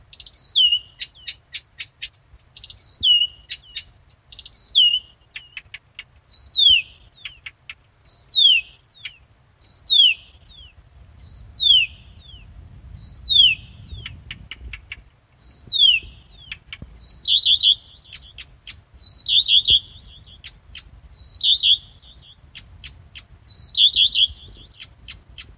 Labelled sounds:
Blyth's Reed Warbler (Acrocephalus dumetorum)